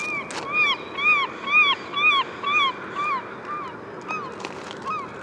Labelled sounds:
Glaucous-winged Gull (Larus glaucescens)
- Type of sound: call
- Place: Maplewood Conservation Area, Canada
- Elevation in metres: 10
- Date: 2020-03-01 13:00